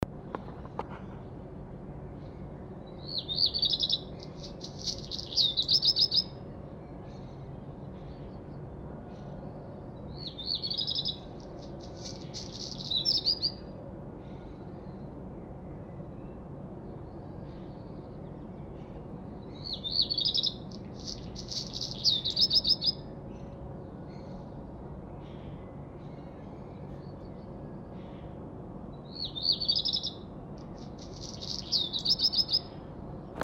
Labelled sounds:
Black Redstart (Phoenicurus ochruros)
- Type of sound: song
- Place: Mykolaivs'kyi district, Lviv Oblast, Ukraine
- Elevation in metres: 260
- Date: 2019-04-21 05:30